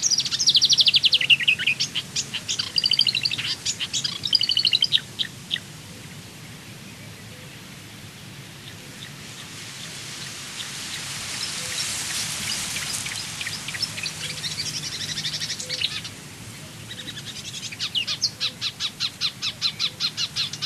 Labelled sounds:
Marsh Warbler (Acrocephalus palustris)
- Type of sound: song